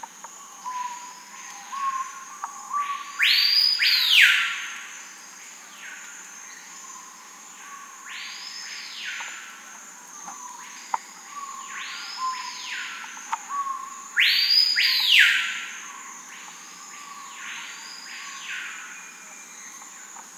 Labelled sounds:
Screaming Piha (Lipaugus vociferans)
- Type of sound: song
- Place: Portel, state of Pará., Brazil
- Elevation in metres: 70
- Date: 2021-09-17 07:00